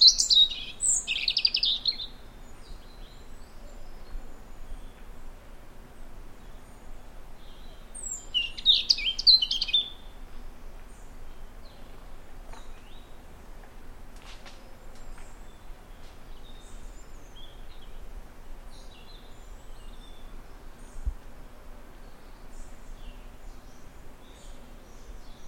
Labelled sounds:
European Robin (Erithacus rubecula)
- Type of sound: song